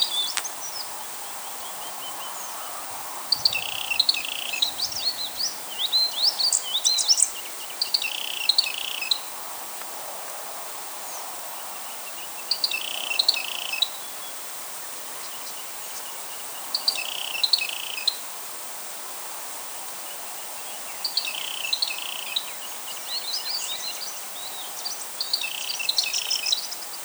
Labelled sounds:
Red-capped Robin (Petroica goodenovii)
- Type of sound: call
- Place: Hattah - Kulkyne National Park (near Hattah), Mildura Rural City, Victoria, Australia
- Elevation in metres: 60
- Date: 2022-11-17 07:30